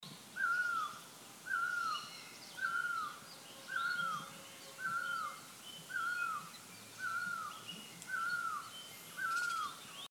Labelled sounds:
Great Barbet (Psilopogon virens)
- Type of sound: song
- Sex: male
- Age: adult
- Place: Liuxi He, Conghua, Guangdong Province, China
- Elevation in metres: 260
- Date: 2010-03-23 10:59